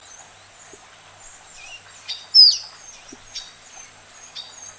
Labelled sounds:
Chestnut-bellied Seedeater (Sporophila castaneiventris)
- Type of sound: call
- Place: Roura, Beauséjour, French Guiana
- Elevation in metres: 110
- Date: 2018-06-08 11:00